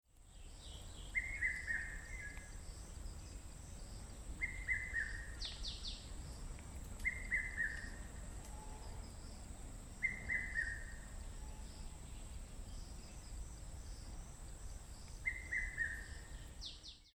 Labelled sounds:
Red-chested Cuckoo (Cuculus solitarius)
- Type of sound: song
- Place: Maruri, Nairobi, Kenya
- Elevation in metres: 1800
- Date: 2008-04-29 18:23